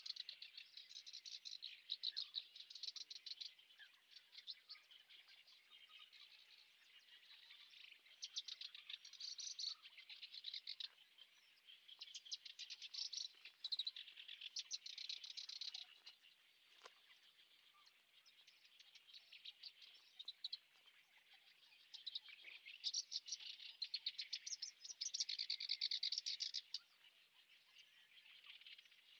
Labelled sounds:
Black-browed Reed Warbler (Acrocephalus bistrigiceps)
- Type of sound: song